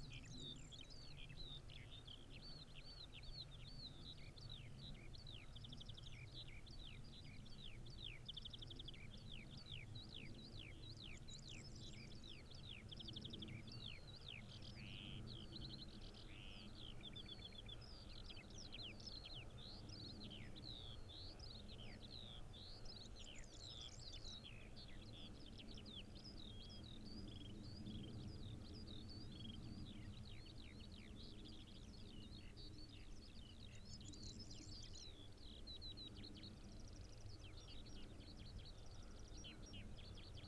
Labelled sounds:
Eurasian Skylark (Alauda arvensis)
- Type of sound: song